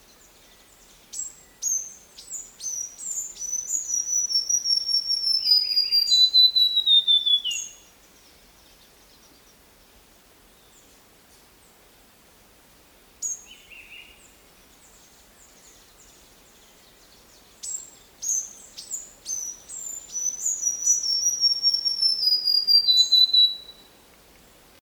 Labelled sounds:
White-rimmed Warbler (Myiothlypis leucoblephara)
- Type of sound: Song